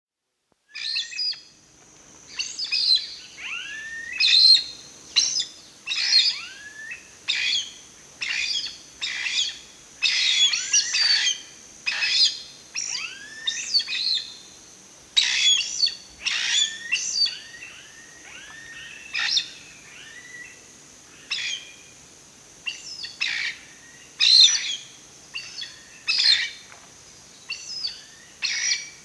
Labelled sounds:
Chestnut-eared Aracari (Pteroglossus castanotis)
- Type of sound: call
- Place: Loreto, Peru
- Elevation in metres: 100